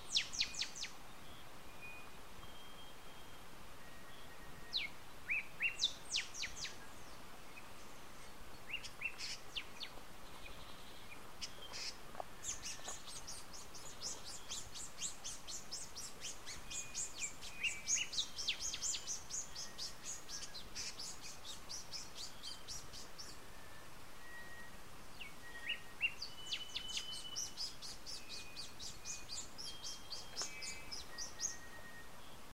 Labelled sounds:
Western Chat-Tanager (Calyptophilus tertius)
- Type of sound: song